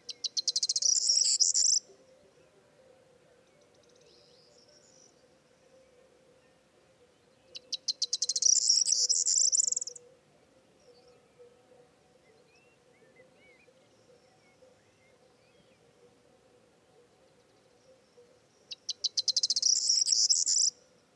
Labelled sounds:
Corn Bunting (Emberiza calandra)
- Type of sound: song